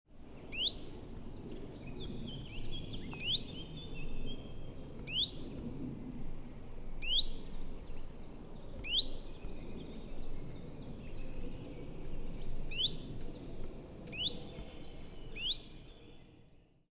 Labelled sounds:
Common Chiffchaff (Phylloscopus collybita)
- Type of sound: call
- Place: Margencel, Jouvernex (Haute-Savoie), France
- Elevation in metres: 460
- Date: 2013-04-21